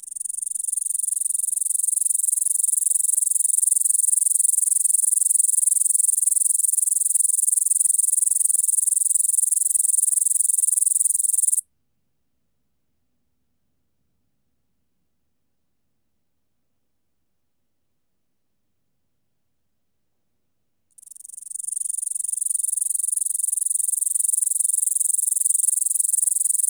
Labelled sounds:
Upland Green Bush-cricket (Tettigonia cantans)
- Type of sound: calling song